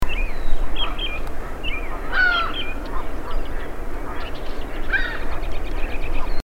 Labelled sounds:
Ring-billed Gull (Larus delawarensis)
- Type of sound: flight call
- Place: Humboldt, SK, Canada
- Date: 2013-05-05 05:53